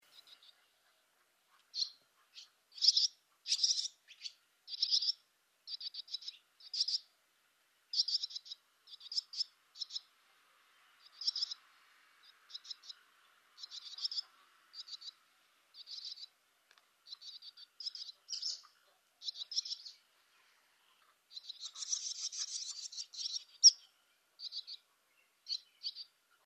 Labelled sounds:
Barn Swallow (Hirundo rustica)
- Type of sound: begging call
- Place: 五四医院 (near Shanghai), Fengxian, Shang Hai Shi, China
- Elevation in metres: 10
- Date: 2018-03-18 12:00